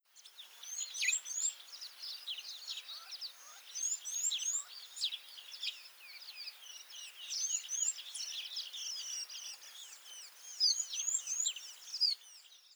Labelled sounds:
Red-cheeked Cordon-bleu (Uraeginthus bengalus)
- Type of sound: call
- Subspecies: brunneigularis
- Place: Swara Plains Conservancy, Lukenya, Machakos County, Kenya
- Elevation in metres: 1600
- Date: 2020-02-01 11:00